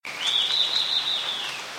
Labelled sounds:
Yellow-crowned Elaenia (Myiopagis flavivertex)
- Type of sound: song
- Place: Matoury, La Levée, French Guiana
- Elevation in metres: 10
- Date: 2017-04-18 16:30